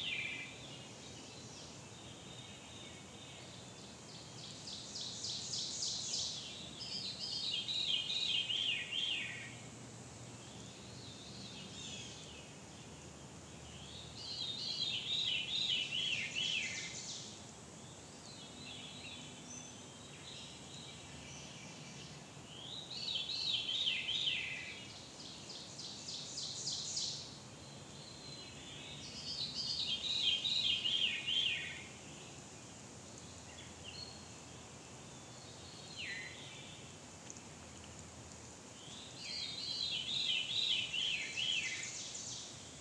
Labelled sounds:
Veery (Catharus fuscescens)